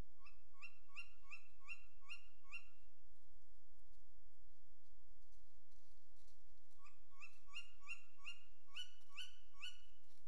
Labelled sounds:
Tawny Owl (Strix aluco)
- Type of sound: call